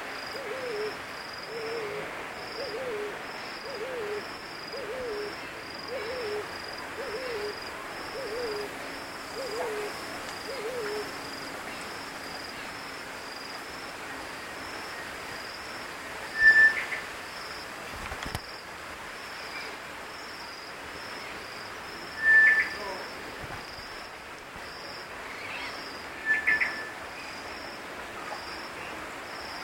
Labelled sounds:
Mourning Collared Dove (Streptopelia decipiens)
- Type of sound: song